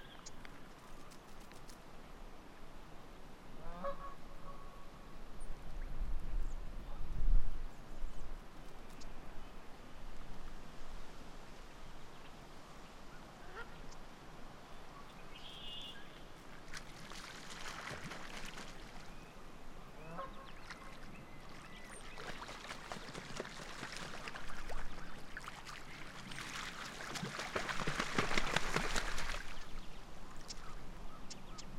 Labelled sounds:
Canada Goose (Branta canadensis)